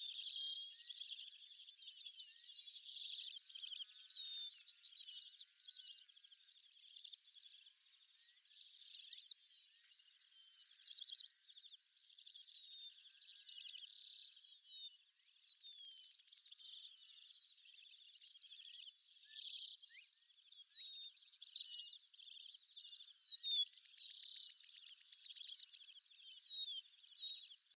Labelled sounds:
Grasshopper Sparrow (Ammodramus savannarum)
- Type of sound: song